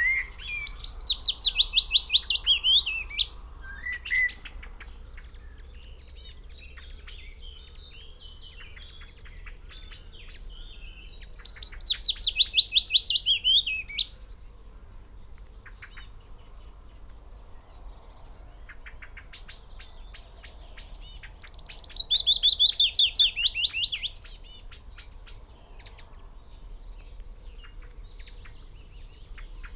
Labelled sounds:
Willow Warbler (Phylloscopus trochilus)
- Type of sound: song